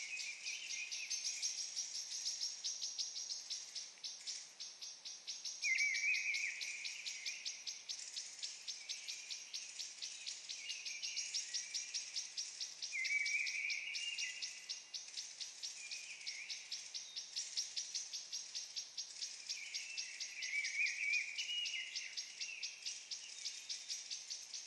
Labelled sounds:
Mistle Thrush (Turdus viscivorus)